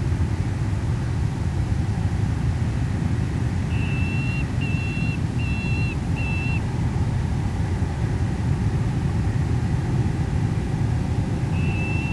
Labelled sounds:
Peregrine Falcon (Falco peregrinus)
- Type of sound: flight call